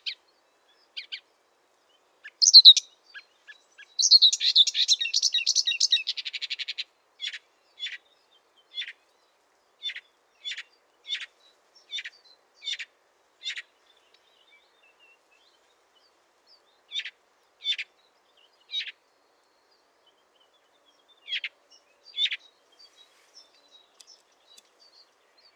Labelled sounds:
Marsh Warbler (Acrocephalus palustris)
- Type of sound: song